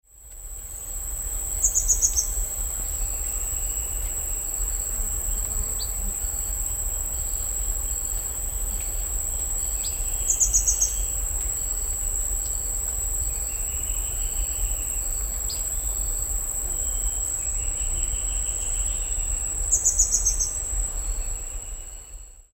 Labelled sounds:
Checker-throated Stipplethroat (Epinecrophylla fulviventris)
- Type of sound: call, song, contact calls
- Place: Esmeraldas: Playa de Oro, village and vicinity, Río Santiago, Ecuador
- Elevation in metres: 60
- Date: 1996-10-14